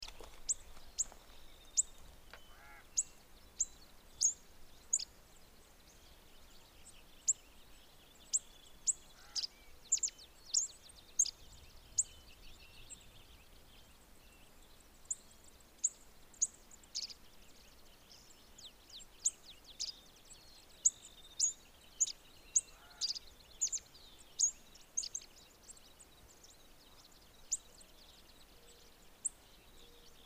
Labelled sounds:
Botteri's Sparrow (Peucaea botterii)
- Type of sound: song, chatter song
- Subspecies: arizonae
- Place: Buenos Aires National Wildlife Refuge, Pima County, Arizona, United States
- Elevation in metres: 1000
- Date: 2008-09-11